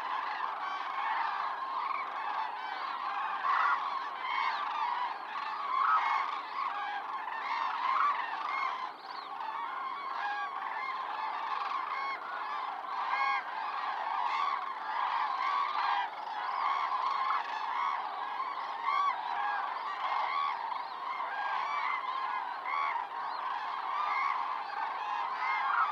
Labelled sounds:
Common Crane (Grus grus)